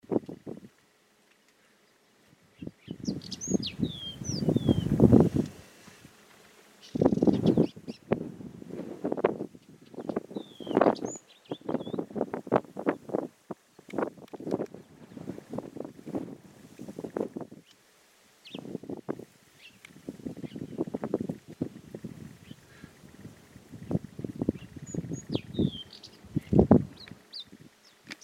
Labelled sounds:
Sabota Lark (Calendulauda sabota)
- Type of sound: song
- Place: Etosha National Park, Namibia
- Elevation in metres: 1100
- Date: 2016-06-21 11:30
- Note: An individual singing from the top of a small tree